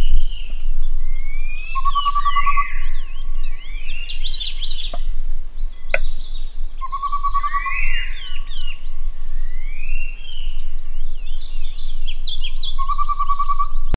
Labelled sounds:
Slender-billed Scimitar Babbler (Pomatorhinus superciliaris)
- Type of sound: song